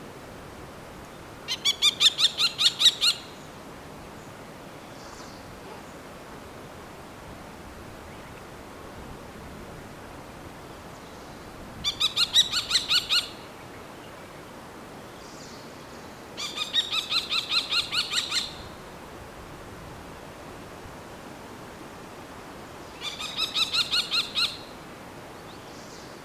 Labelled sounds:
Common Kestrel (Falco tinnunculus)
- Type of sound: call
- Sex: female
- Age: adult
- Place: Salalah, محافظة ظفار, Oman
- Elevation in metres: 100
- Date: 2023-10-30 06:00
- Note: Call in flight of a female. The was flying over the female (display call ?). Sound of the torrent water in background. +3dB